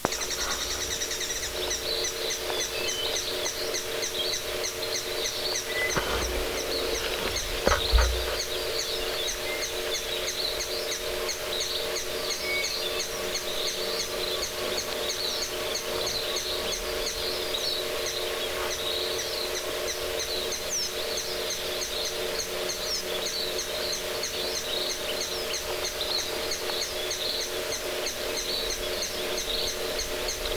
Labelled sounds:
Fiery-throated Hummingbird (Panterpe insignis)
- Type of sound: call
- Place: Bajo Gloria, Genesis II Natural Area, Costa Rica
- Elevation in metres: 2300
- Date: 1992-03-24